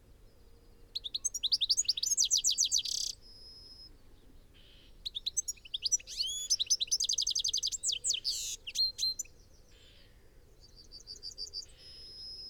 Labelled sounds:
European Goldfinch (Carduelis carduelis)